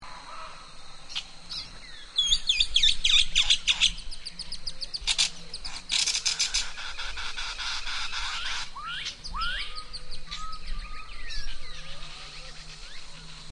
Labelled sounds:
Amazon Kingfisher (Chloroceryle amazona)
- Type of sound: song
- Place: Pantanal Wildlife Center, MT, Brazil
- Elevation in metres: 110
- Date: 2011-09-04 06:05
- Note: Varied vocalizations from a perched bird. Habitat is gallery forest amid tropical deciduous woodland